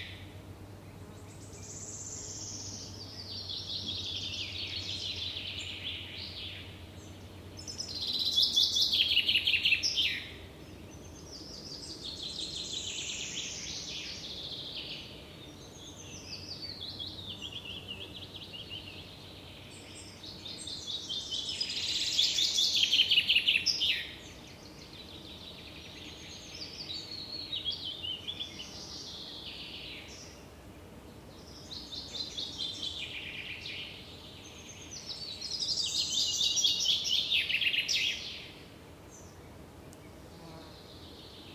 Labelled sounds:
Common Chaffinch (Fringilla coelebs)
- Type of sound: song